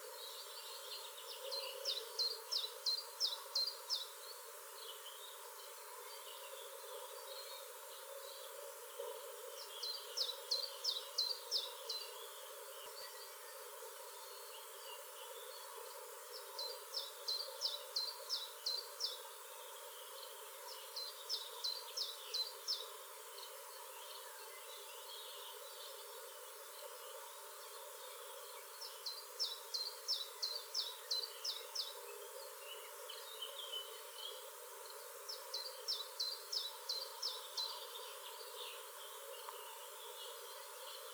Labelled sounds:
Common Chiffchaff (Phylloscopus collybita)
- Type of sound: song